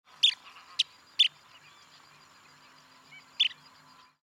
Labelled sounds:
Collared Plover (Charadrius collaris)
- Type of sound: call
- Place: Plata Lagoon east of La Para, Mar Chiquita, Córdoba, Argentina
- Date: 2013-10-29 09:00